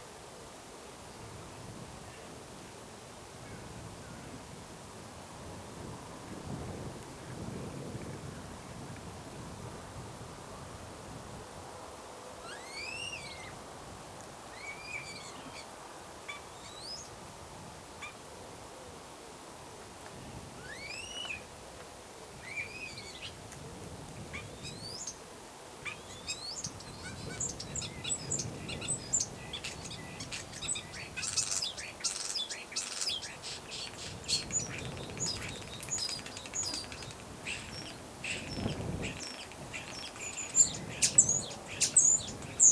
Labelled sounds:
Common Starling (Sturnus vulgaris)